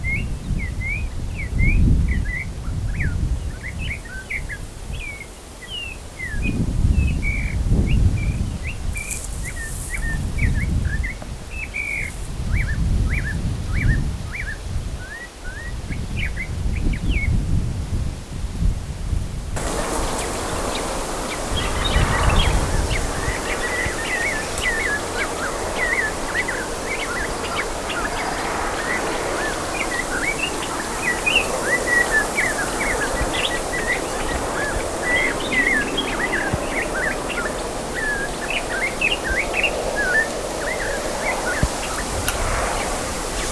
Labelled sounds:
Snowy-crowned Robin-Chat (Cossypha niveicapilla)
- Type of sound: song